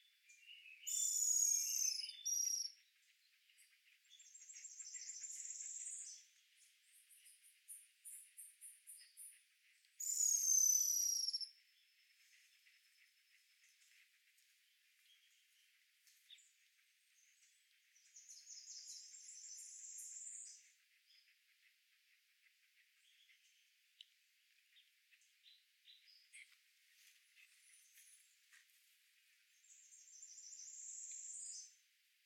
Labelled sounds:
White-whiskered Puffbird (Malacoptila panamensis)
- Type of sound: song
- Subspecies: poliopis
- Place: Mindo (near San Carlos), Cantón San Miguel de Los Bancos, Pichincha, Ecuador
- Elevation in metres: 1400
- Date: 2023-08-25 10:00